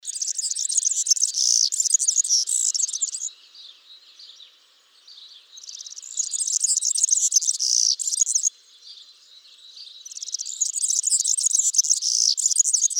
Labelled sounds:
European Serin (Serinus serinus)
- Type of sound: song
- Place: Longwy-sur-le-Doubs, Jura, Franche-Comté, France
- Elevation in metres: 180
- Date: 2007-04-15 07:00